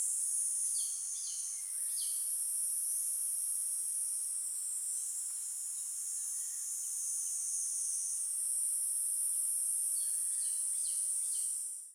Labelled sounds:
Andaman Serpent Eagle (Spilornis elgini)
- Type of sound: song